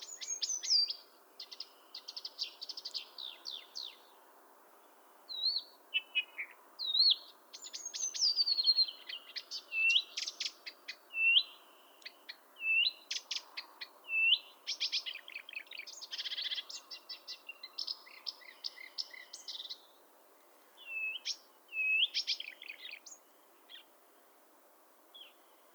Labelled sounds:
Blyth's Reed Warbler (Acrocephalus dumetorum)
- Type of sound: song